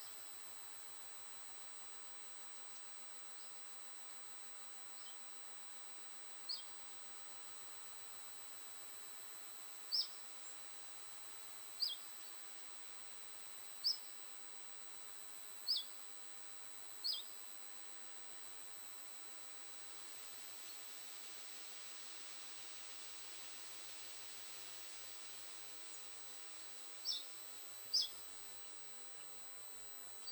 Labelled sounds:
Common Chiffchaff (Phylloscopus collybita)
- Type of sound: call
- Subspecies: abietinus
- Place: Hov, Uppsala, Uppsala län, Sweden
- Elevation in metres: 30
- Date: 2019-09-27 11:07